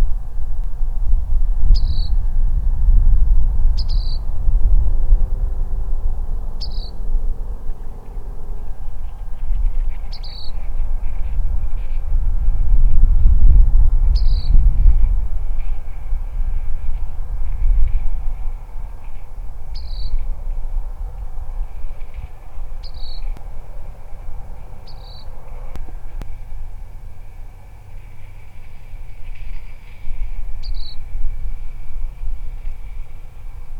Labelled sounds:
Rock Wren (Salpinctes obsoletus)
- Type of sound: call